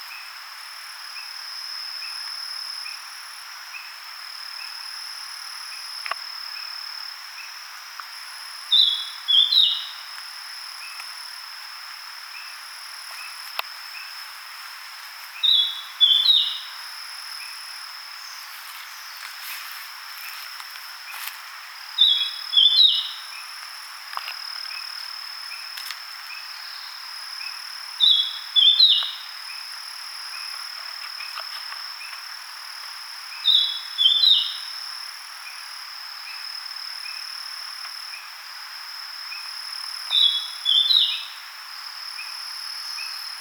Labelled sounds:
Neumann's Warbler (Urosphena neumanni)
- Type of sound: call